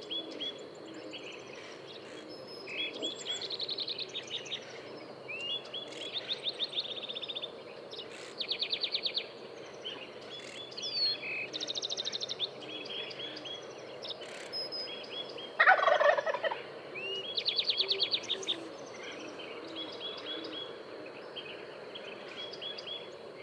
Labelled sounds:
Wild Turkey (Meleagris gallopavo)
- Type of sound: call